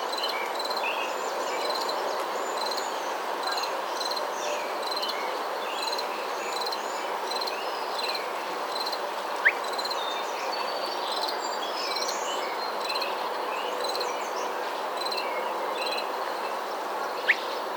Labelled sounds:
Swainson's Thrush (Catharus ustulatus)